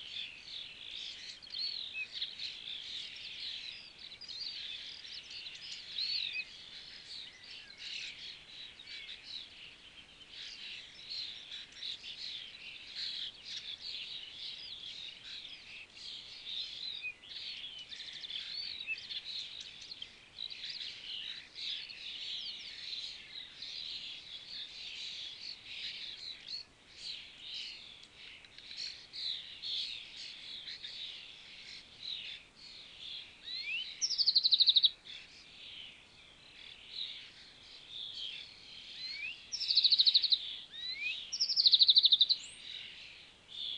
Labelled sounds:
Blyth's Reed Warbler (Acrocephalus dumetorum)
- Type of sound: song